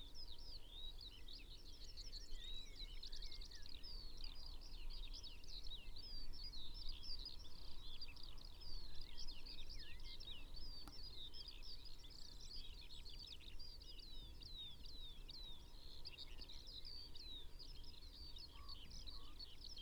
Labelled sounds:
Eurasian Skylark (Alauda arvensis)
- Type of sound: song